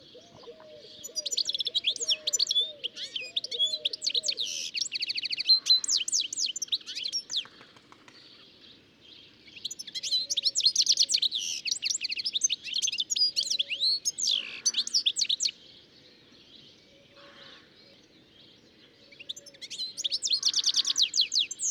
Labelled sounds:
European Goldfinch (Carduelis carduelis)
- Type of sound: song
- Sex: male
- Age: adult
- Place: Chassey, Côte-d'Or, Bourgogne-Franche-Comté, France
- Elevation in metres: 340
- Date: 2020-05-23 07:50